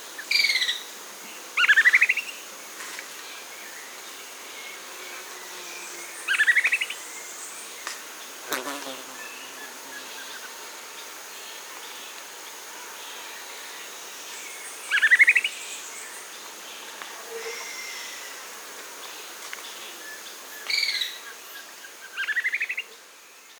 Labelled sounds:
Plain Antvireo (Dysithamnus mentalis)